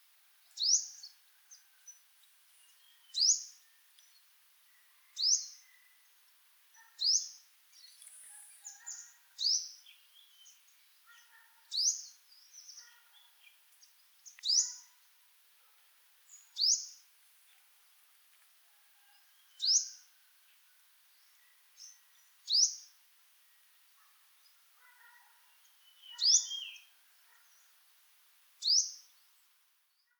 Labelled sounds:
Olive-backed Sunbird (Cinnyris jugularis)